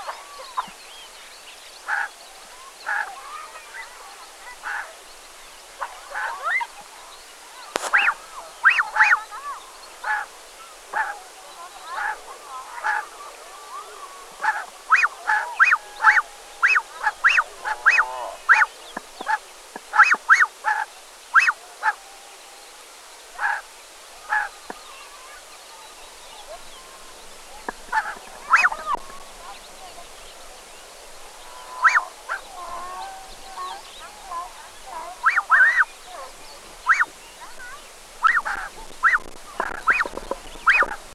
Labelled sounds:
Blue-winged Goose (Cyanochen cyanoptera)
- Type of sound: call